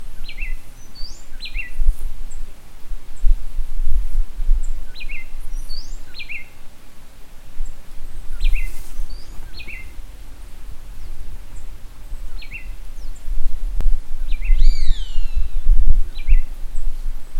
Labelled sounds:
Grey-breasted Wood Wren (Henicorhina leucophrys)
- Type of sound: song
- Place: San Andrés de Cuerquía, Antioquia, Colombia
- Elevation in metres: 2600
- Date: 2016-04-19 08:30
- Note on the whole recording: A pair was seen and heard on forest edge, (probably undergrown) of andean montane forest in a series of andean forest fragments in the trail from san jose de la Montaña to Toledo. Recording distance was 30 meters. The cut was amplified (6 db). It is a different individual as XC326849